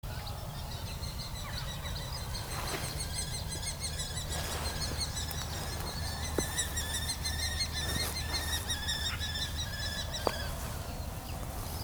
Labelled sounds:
Common Kestrel (Falco tinnunculus)
- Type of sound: call
- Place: Khromtau District, Aktobe, Kazakhstan
- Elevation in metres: 260
- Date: 2014-04-28 04:30